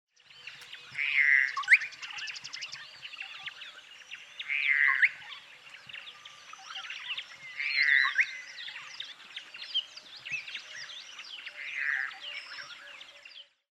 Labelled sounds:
Slate-colored Boubou (Laniarius funebris)